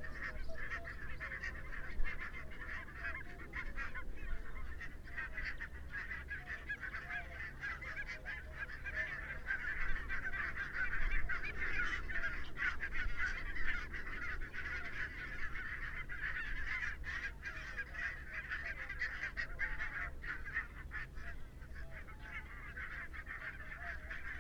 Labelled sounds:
Barnacle Goose (Branta leucopsis)